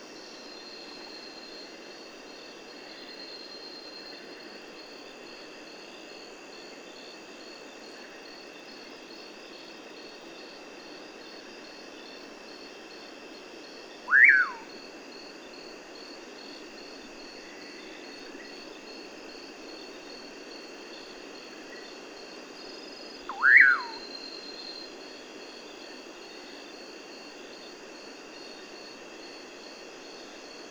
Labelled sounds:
Pauraque (Nyctidromus albicollis)